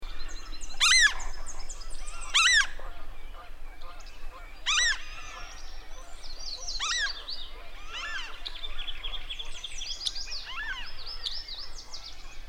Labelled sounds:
Franklin's Gull (Leucophaeus pipixcan)
- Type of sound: km south of Fishing Lake, SK flight call
- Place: Canada
- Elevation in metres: 3
- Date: 2013-05-18 07:59